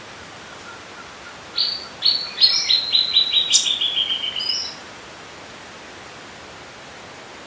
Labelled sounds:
Olivaceous Woodcreeper (Sittasomus griseicapillus)
- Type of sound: song
- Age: adult
- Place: Goiânia, Goiás, Fazenda Lageado, Brazil
- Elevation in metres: 900
- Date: 2021-07-07 6:50